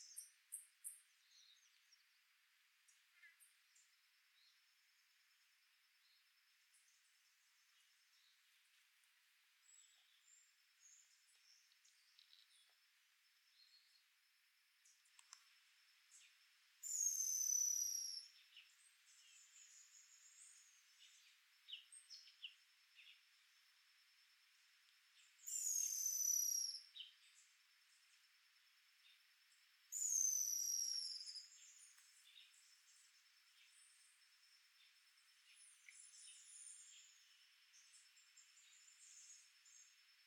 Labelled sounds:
White-whiskered Puffbird (Malacoptila panamensis)
- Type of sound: song